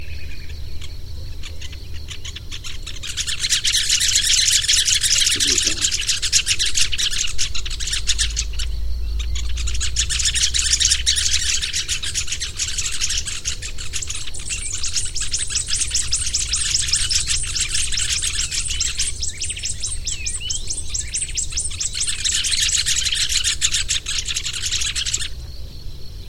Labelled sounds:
Black-chested Sparrow (Peucaea humeralis)
- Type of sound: song
- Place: Yautepec, Morelos, Mexico
- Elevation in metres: 1200
- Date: 2013-08-29 08:00